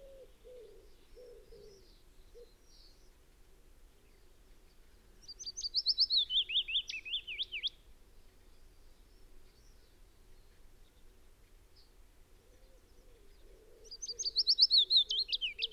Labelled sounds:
Willow Warbler (Phylloscopus trochilus)
- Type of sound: song